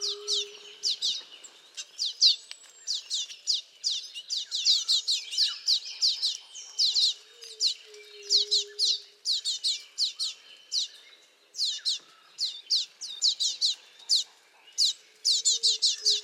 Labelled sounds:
Black-headed Siskin (Spinus notatus)
- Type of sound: call